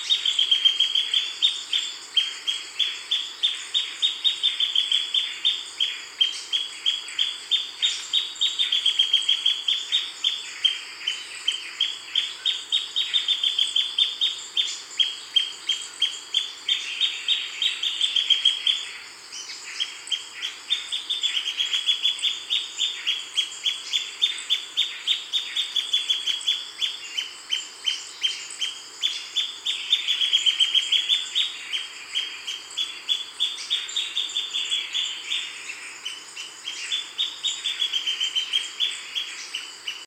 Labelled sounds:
Lesser Woodcreeper (Xiphorhynchus fuscus)
- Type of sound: song